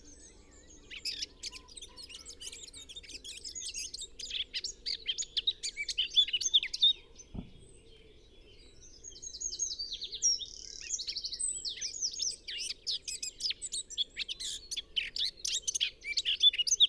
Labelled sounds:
Eurasian Blackcap (Sylvia atricapilla)
- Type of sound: song
- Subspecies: atricapilla
- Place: Ryedale District, (near West Lutton), North Yorkshire, England, United Kingdom
- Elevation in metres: 100
- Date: 2019-04-20 06:25